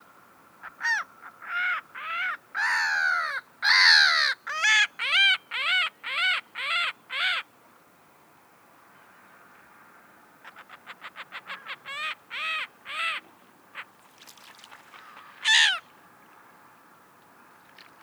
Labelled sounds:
Black-headed Gull (Chroicocephalus ridibundus)
- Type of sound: call
- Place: Druridge Pools, Northumberland, United Kingdom
- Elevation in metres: 0
- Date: 1997-09-28 09:00
- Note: long call